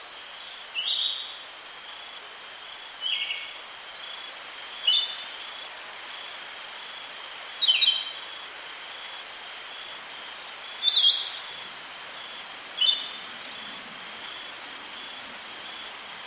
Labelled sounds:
Andean Solitaire (Myadestes ralloides)
- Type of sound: song
- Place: Ibague, Finca Los Molinos, Corregimiento de Dantas, Tolima, Colombia
- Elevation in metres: 2000
- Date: 2005-03-22 11:45